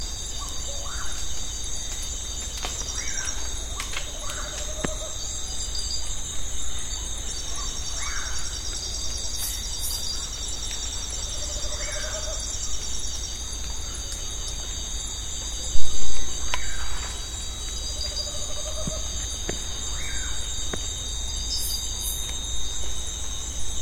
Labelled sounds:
Pauraque (Nyctidromus albicollis)
- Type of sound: song
- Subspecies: albicollis
- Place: Floresta Nacional do Tapajós, Bacia 165, Santarem, Para, Brazil
- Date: 2010-12-13